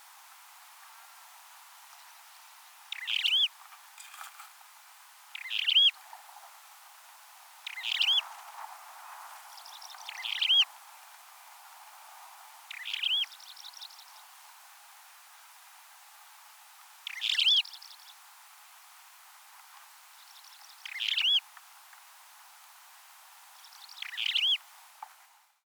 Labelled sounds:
Levaillant's Cisticola (Cisticola tinniens)
- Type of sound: song